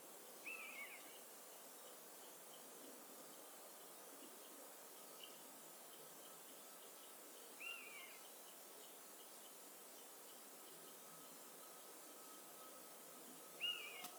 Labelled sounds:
Common Buzzard (Buteo buteo)
- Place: Bobingen / Schwettinger -in Bayern, Germany
- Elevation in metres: 516
- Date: 2020-10-22